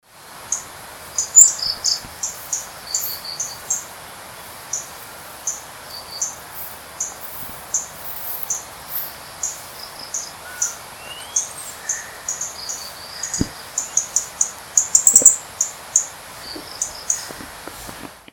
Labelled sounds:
Scarlet-backed Flowerpecker (Dicaeum cruentatum)
- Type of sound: call
- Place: Benchakitti Park (near Bangkok), Khlong Toei, Krung Thep Maha Nakhon, Thailand
- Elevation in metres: 0
- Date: 2023-09-26 08:30